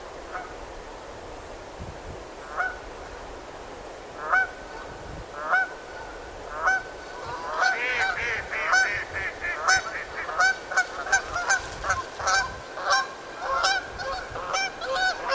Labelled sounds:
Canada Goose (Branta canadensis)
- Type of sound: call, flight call
- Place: Black Rock Park, Croton, New York, United States
- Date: 2014-01-25 16:50
- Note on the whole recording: Flock of about a dozen takes off (with a loud Mallard female calling as the geese fly over), and a few stragglers take off after them. Paused at one point because of handling noise